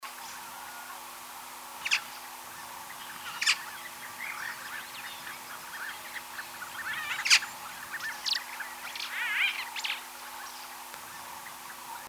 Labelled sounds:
Rüppell's Starling (Lamprotornis purpuroptera)
- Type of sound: flight call
- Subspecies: purpuroptera
- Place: Rd to Lake Bogoria, Baringo County, Kenya
- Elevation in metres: 1200
- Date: 2018-11-19 08:06